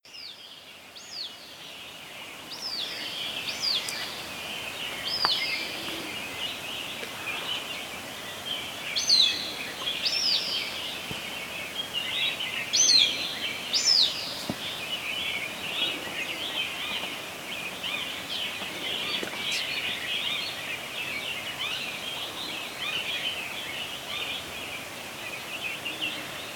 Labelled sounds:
Reunion Harrier (Circus maillardi)
- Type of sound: call
- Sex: male
- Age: juvenile
- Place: Sainte-Clotilde, Saint-Denis, Saint Denis, France
- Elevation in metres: 550
- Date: 2016-01-30 09:30
- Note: Juvenile and adult male birds calling in a steep ravine